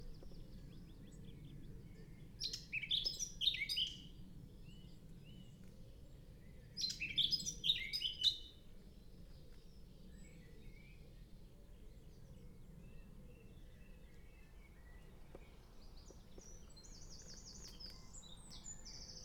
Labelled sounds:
Eurasian Blackcap (Sylvia atricapilla)
- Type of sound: song
- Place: Ryedale District (near West Lutton), North Yorkshire, England, United Kingdom
- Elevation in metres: 100
- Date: 2017-05-02 06:35
- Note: Blackcap song ... not filtered ... parabolic ... background noise ... two birds present